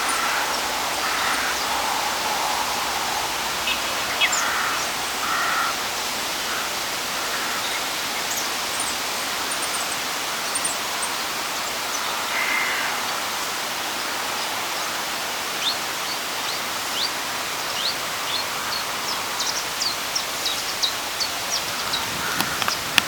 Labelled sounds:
Common Chiffchaff (Phylloscopus collybita)